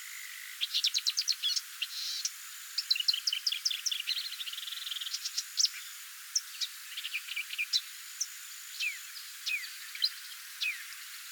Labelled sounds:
Marsh Warbler (Acrocephalus palustris)
- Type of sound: song